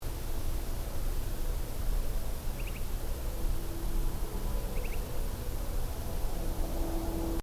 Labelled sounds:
Upland Sandpiper (Bartramia longicauda)
- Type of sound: call
- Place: Wood Buffalo (near Fort McMurray), Division No. 16, Alberta, Canada
- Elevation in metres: 260
- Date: 2016-06-29 23:30
- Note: Only sound in recording. tup tup tup, repeated. any ideas?